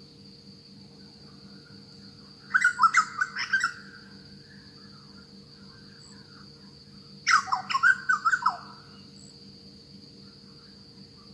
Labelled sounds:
Silver-backed Butcherbird (Cracticus argenteus)
- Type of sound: dawn song